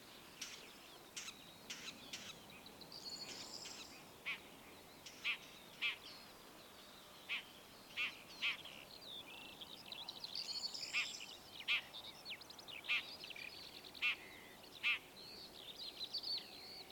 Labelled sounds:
Red-backed Shrike (Lanius collurio)
- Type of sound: alarm call, song
- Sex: male
- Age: adult
- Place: Gmina Bojanowo (near Gościejewice), Rawicz County, Greater Poland Voivodeship, Poland
- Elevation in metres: 100
- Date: 2022-06-05 05:40
- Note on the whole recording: Farmland close to a few farms. Bird singing from a electric wire. No edit